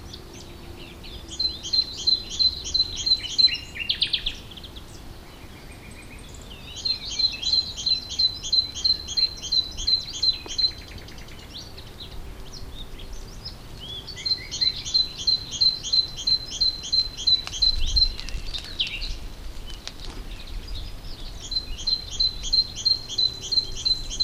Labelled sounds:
Great Tit (Parus major)
- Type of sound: song